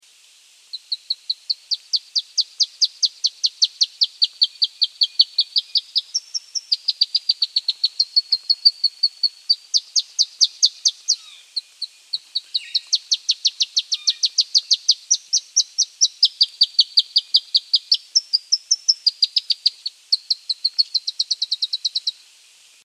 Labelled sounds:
Mountain Robin (Petroica bivittata)
- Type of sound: song
- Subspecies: caudata
- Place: Baliem Valley, Indonesia
- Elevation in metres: 3400
- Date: 2009-07-27